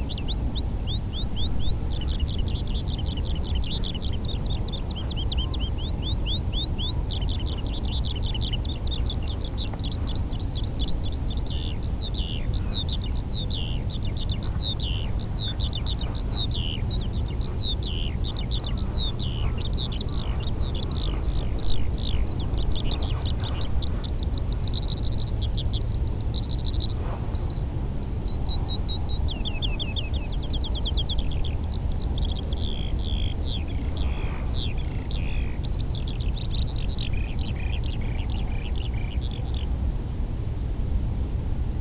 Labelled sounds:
Eurasian Skylark (Alauda arvensis)
- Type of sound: song